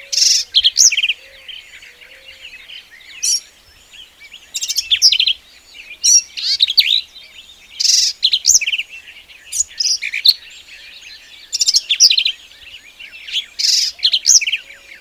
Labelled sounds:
Black-capped Vireo (Vireo atricapilla)
- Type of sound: song